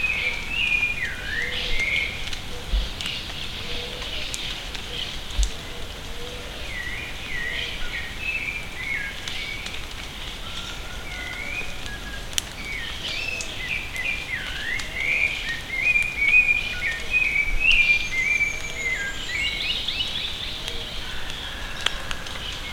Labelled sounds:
Rufous-bellied Thrush (Turdus rufiventris)
- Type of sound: song